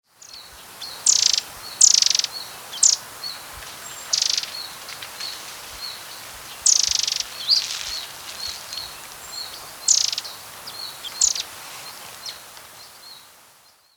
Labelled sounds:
White-throated Bushtit (Aegithalos niveogularis)
- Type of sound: song
- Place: Kaghan Valley, Pakistan
- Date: 1996-07-03